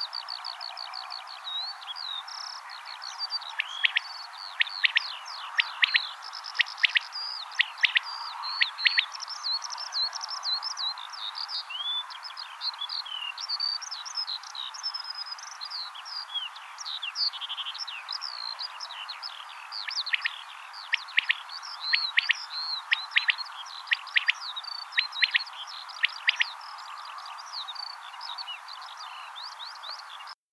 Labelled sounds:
Common Quail (Coturnix coturnix)
- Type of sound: song